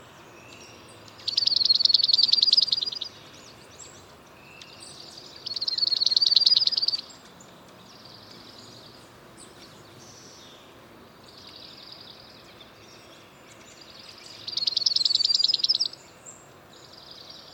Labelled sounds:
Dark-eyed Junco (Junco hyemalis)
- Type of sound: song
- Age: adult
- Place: Brookline, Hillsborough County, New Hampshire, United States
- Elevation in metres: 70
- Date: 2021-03-31 16:00